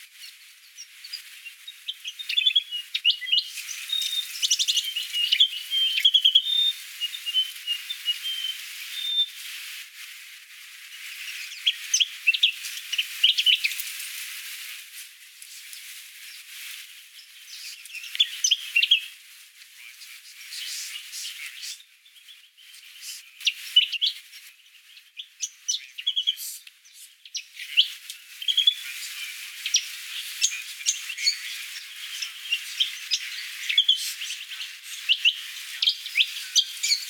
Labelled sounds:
Brown Honeyeater (Lichmera indistincta)
- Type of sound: call
- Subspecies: indistincta
- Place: Herdsman Lake, Perth, Australia
- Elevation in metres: 10
- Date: 2018-11-29 08:00